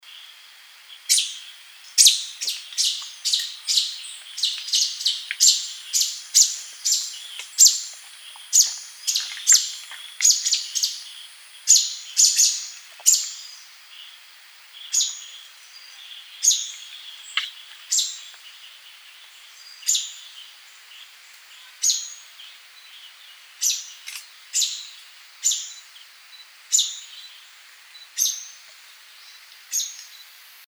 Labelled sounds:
Bernier's Vanga (Oriolia bernieri)
- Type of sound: call
- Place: Masoala National Park, Madagascar
- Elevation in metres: 150
- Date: 2012-10-30